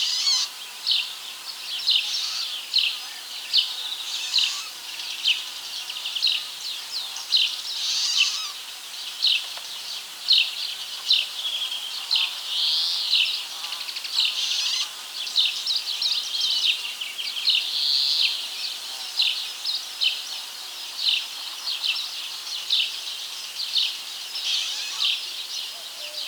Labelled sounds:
Woodchat Shrike (Lanius senator)
- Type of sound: call
- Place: Aljarafe (near Aznalcázar), Sevilla, Andalucía, Spain
- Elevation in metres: 10
- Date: 2018-05-27 09:30